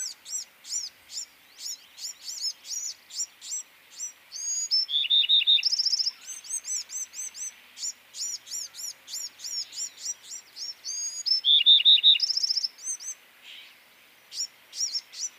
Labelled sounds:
Bewick's Wren (Thryomanes bewickii)